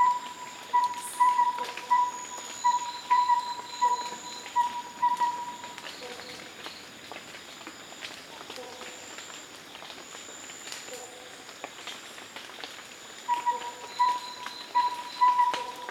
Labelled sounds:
Collared Owlet (Taenioptynx brodiei)
- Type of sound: song